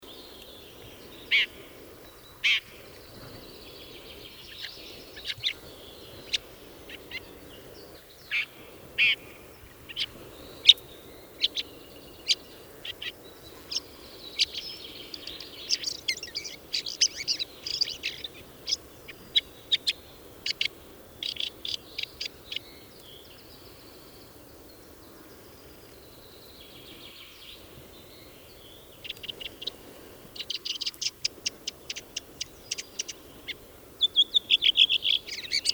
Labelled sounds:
Red-backed Shrike (Lanius collurio)
- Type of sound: mimicry/imitation, song
- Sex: male
- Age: adult
- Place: Helgøya, Ringsaker, Hedmark, Norway
- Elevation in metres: 280
- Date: 2021-05-28 13:35
- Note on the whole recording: fieldfare imitations